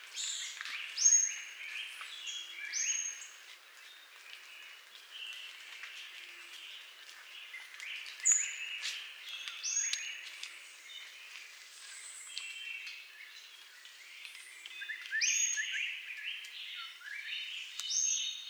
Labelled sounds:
Yellowish Flycatcher (Empidonax flavescens)
- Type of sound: call